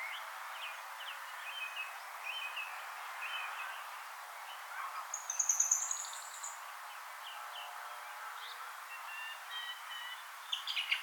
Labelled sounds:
Song Thrush (Turdus philomelos)
- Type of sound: song